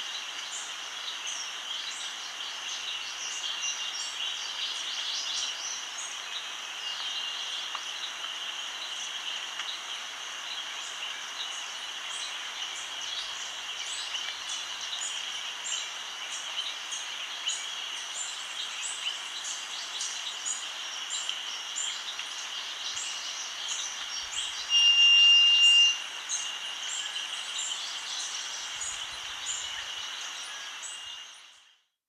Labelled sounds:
White-eared Solitaire (Entomodestes leucotis)
- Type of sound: song